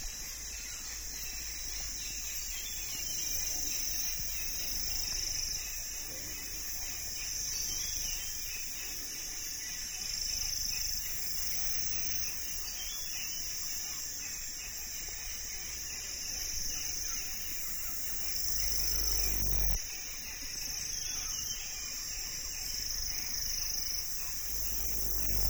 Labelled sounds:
Banggai Jungle Flycatcher (Cyornis pelingensis)
- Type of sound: song